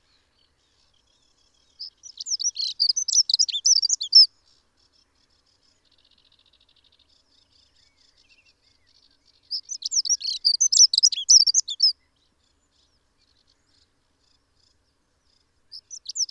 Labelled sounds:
Dunnock (Prunella modularis)
- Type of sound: song